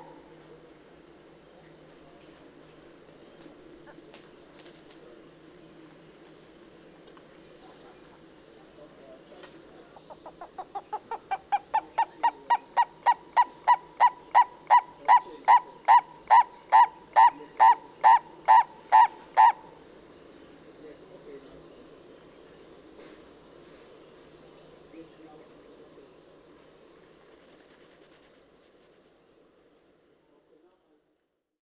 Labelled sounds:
Purple-crested Turaco (Gallirex porphyreolophus)
- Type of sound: song